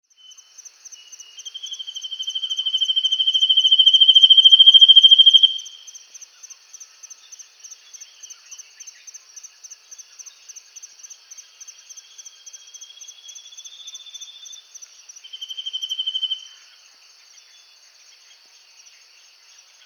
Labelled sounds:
Trilling Cisticola (Cisticola woosnami)
- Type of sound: song
- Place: Chintumukulu Conservancy, Muchinga Province, Zambia
- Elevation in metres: 1400
- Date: 2020-12-10 00:00